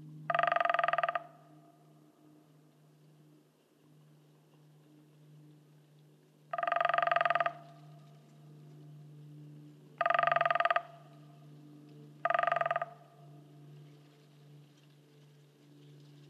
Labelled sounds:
Arizona Woodpecker (Leuconotopicus arizonae)
- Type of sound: drumming